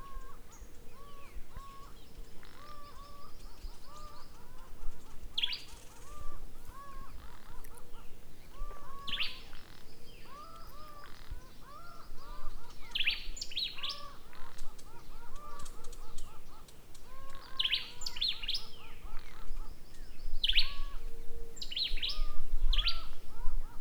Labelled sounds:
Superciliated Wren (Cantorchilus superciliaris)
- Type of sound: alarm call, duet
- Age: adult
- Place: Puna, subida al cerro Zambapala, Guayaquil, Guayas, Ecuador
- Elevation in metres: 40
- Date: 2016-07-17 15:00
- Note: In xeric scrub patch